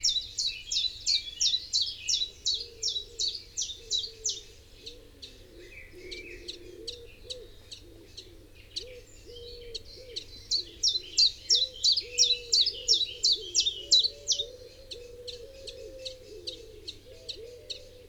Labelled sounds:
Common Chiffchaff (Phylloscopus collybita)
- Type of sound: song
- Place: Ryedale District (near Helperthorpe), North Yorkshire, England, United Kingdom
- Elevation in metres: 80
- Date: 2016-06-09 04:59